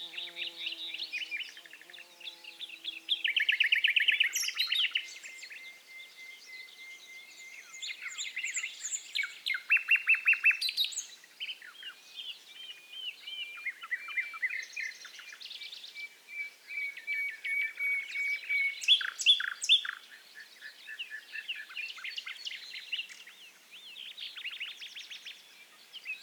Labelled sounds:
Common Nightingale (Luscinia megarhynchos)
- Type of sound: song